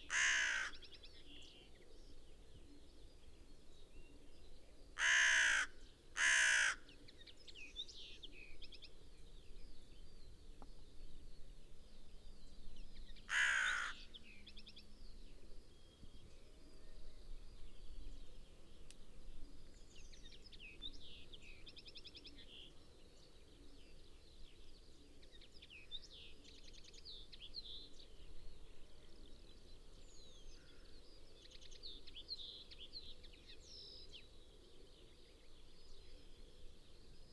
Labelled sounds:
Carrion Crow (Corvus corone)